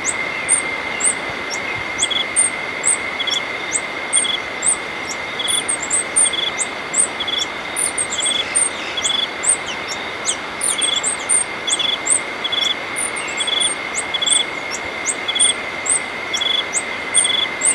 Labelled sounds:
Grey-chinned Hermit (Phaethornis griseogularis)
- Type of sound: song